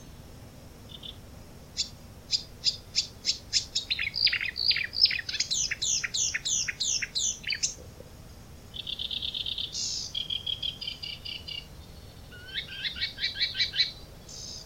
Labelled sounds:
Marsh Warbler (Acrocephalus palustris)
- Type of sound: song